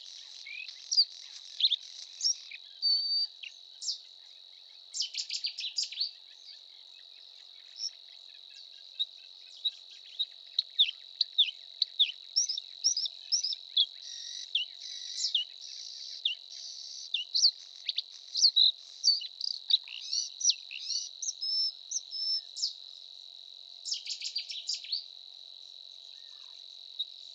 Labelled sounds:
Bluethroat (Luscinia svecica)
- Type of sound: song